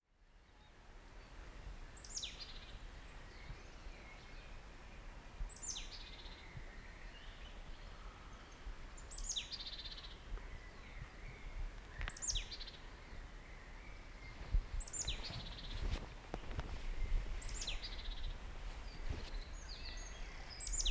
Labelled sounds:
Marsh Tit (Poecile palustris)
- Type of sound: call
- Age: adult
- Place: Gmina Milicz, milicki, Dolnośląskie, Poland
- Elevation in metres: 110
- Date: 2020-03-18 17:50
- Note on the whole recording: Dike at large fish complex surrounded by alder trees. Recorder Zoom H1. No edit